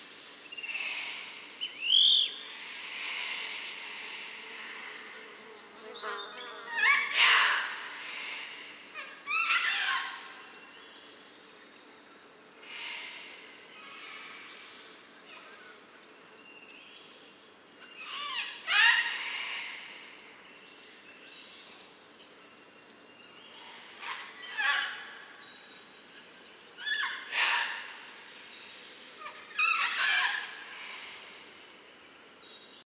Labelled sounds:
Fan-tailed Cuckoo (Cacomantis flabelliformis)
- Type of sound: song